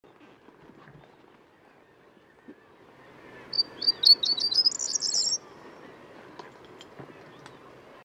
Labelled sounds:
Corn Bunting (Emberiza calandra)
- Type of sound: song
- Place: Bempton Cliffs, Flamborough Head, Northumberland, United Kingdom
- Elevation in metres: 40
- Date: 2016-06-12 13:30